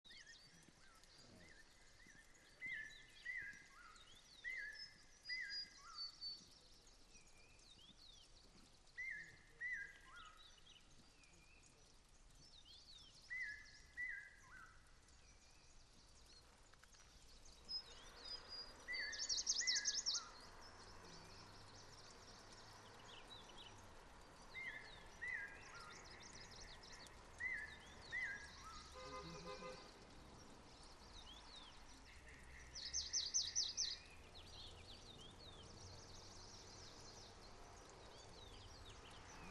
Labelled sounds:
Giant Laughingthrush (Ianthocincla maxima)
- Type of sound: song
- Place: near Huayanzi tunnel, Balang Shan, Sichuan, China
- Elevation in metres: 3500
- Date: 2016-05-22 07:00